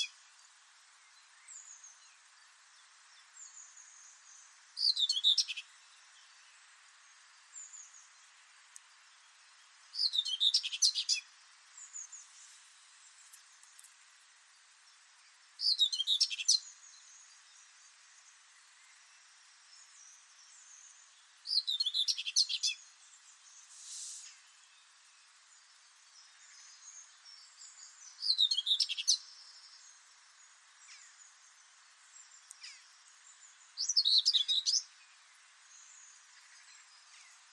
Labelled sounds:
Common Whitethroat (Curruca communis)
- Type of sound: song